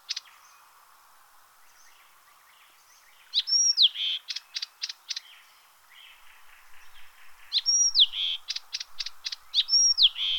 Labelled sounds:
Blyth's Reed Warbler (Acrocephalus dumetorum)